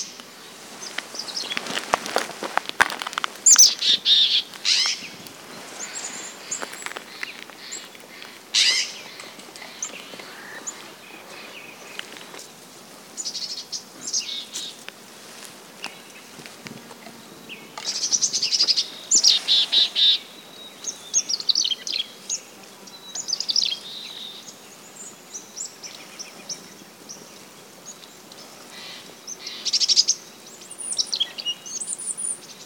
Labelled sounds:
Mountain Chickadee (Poecile gambeli)